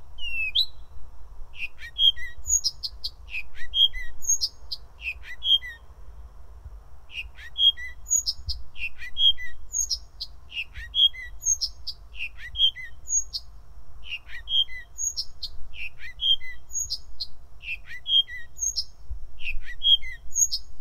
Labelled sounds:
Blyth's Reed Warbler (Acrocephalus dumetorum)